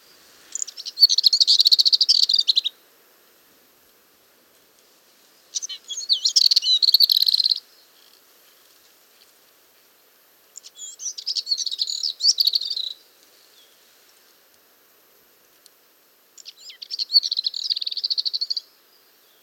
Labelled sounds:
Marmora's Warbler (Curruca sarda)
- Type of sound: song